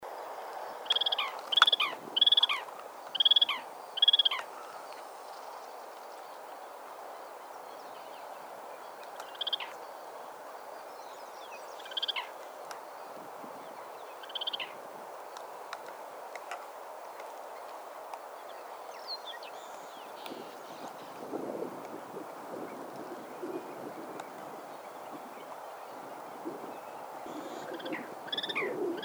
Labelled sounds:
Black Rail (Laterallus jamaicensis)
- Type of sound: song
- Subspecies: murivagans
- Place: Ventanilla Beach, Lima dept., Peru
- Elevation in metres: 1
- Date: 2011-06-24 16:35
- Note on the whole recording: Response to playback from unseen bird in Scirpus-sedge marsh. This is Bird 1 from XC81935